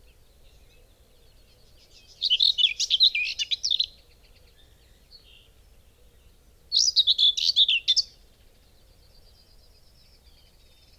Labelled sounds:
Common Whitethroat (Curruca communis)